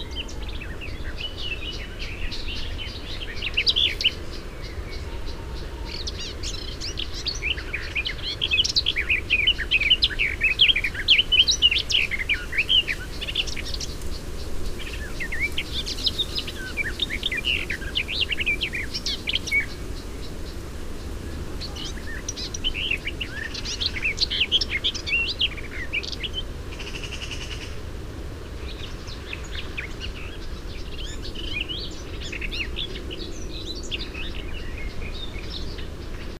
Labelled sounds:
Garden Warbler (Sylvia borin)
- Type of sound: subsong